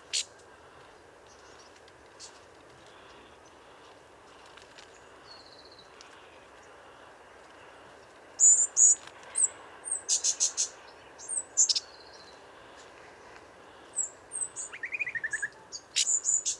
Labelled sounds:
Brown Thornbill (Acanthiza pusilla)
- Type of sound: call